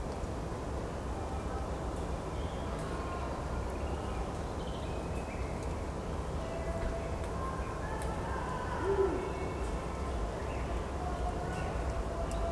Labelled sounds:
Ural Owl (Strix uralensis)